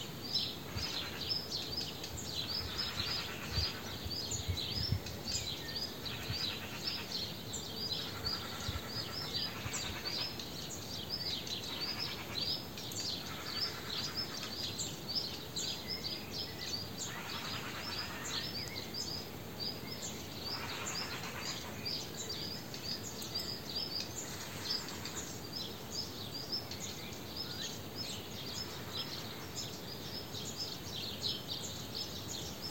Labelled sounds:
Black Redstart (Phoenicurus ochruros)
- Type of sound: call